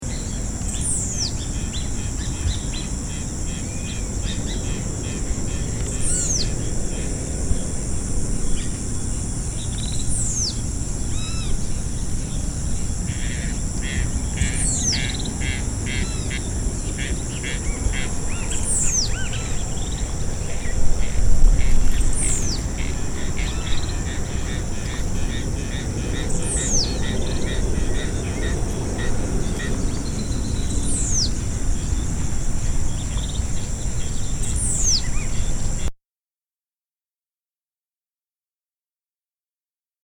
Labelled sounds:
Blue-black Grassquit (Volatinia jacarina)
- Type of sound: song
- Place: Minatitlan, refineria de SAnta Alejandrina, Veracruz, Mexico
- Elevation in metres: 10
- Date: 2011-06-28
- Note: there are a criquet in background